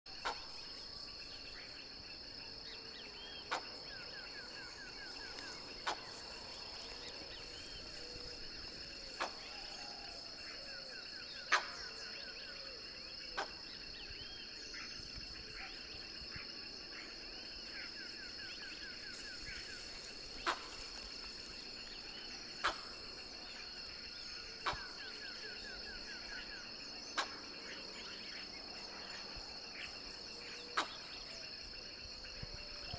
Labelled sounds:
Limpkin (Aramus guarauna)
- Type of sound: alarm call
- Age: adult
- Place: Foz do Iguaçu, Foz do Iguaçu, Paraná, Brazil
- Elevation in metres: 180
- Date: 2020-10-15 06:16